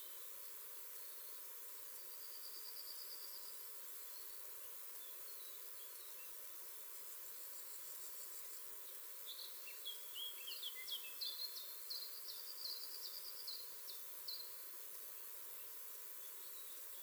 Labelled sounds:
Eurasian Blackcap (Sylvia atricapilla)
- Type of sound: song